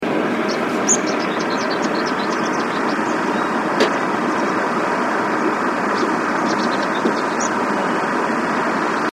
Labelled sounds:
Water Pipit (Anthus spinoletta)
- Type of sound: flight call
- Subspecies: coutellii
- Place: HaGalil HaElyon, North District, Israel
- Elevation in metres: 60
- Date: 2013-11-13